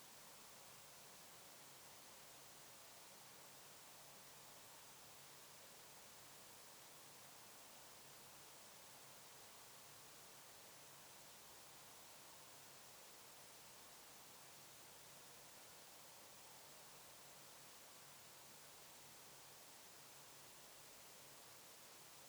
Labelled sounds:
Eurasian Bittern (Botaurus stellaris)
- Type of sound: nocturnal flight call